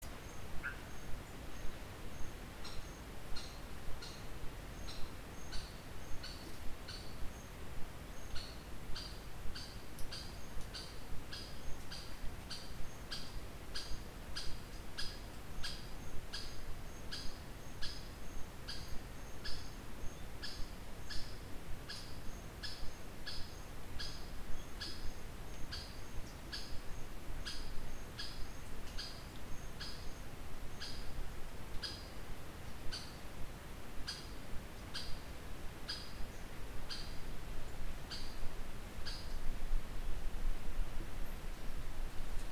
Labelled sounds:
Streaked Flycatcher (Myiodynastes maculatus)
- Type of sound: call
- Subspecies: difficilis
- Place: Provincia de Guanacaste, Costa Rica
- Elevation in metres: 0
- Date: 2017-01-16 14:30